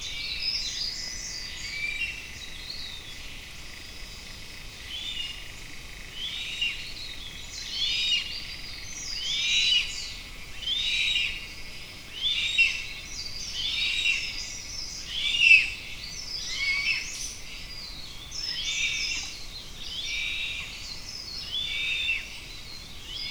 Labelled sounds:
Black Eagle (Ictinaetus malaiensis)
- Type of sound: call